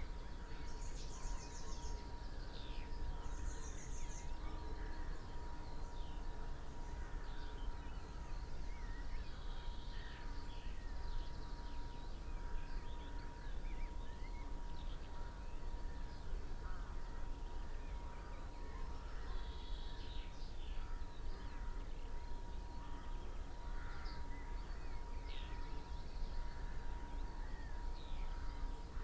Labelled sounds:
Carrion Crow (Corvus corone)